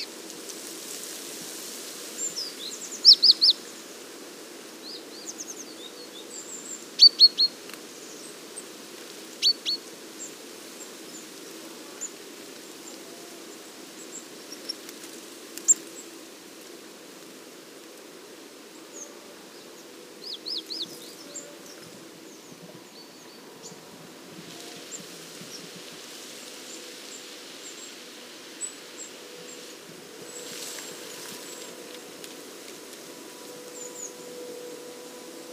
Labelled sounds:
Great Tit (Parus major)
- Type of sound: call